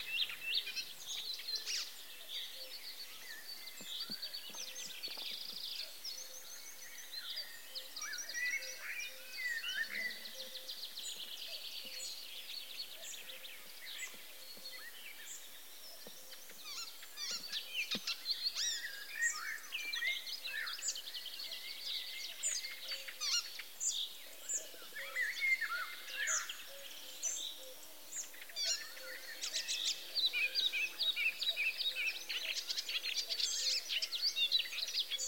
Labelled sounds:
Icterine Warbler (Hippolais icterina)
- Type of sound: song